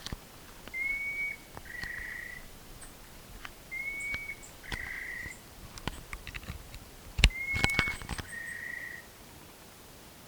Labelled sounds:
Muisca Antpitta (Grallaria rufula)
- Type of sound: alarm call